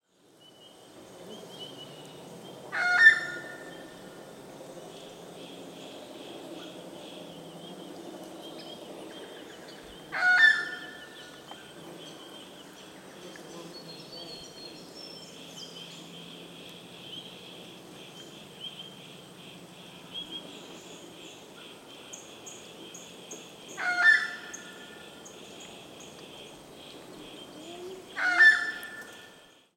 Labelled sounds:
Pied Currawong (Strepera graculina)
- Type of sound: call
- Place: Brisbane Ranges NP, Melton, Victoria, Australia
- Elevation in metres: 360
- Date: 2017-04-12 14:00
- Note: Loud call repeated, bird not seen, people talking in background, presumed pied currawong but happy to be corrected